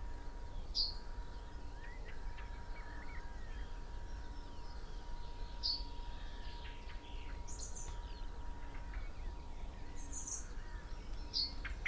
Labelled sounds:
Carrion Crow (Corvus corone)